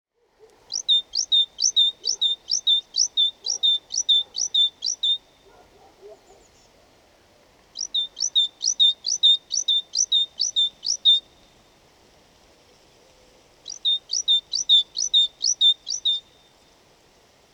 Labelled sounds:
Great Tit (Parus major)
- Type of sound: song
- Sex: male
- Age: adult
- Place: L'âne qui vole (near Cordes-sur-Ciel), Tarn, Occitanie, France
- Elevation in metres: 180
- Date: 2023-02-04 16:50
- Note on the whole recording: Same bird as XC778416. High-pass filtered. sd702 + pro mini parabolic + vxlr pro + pip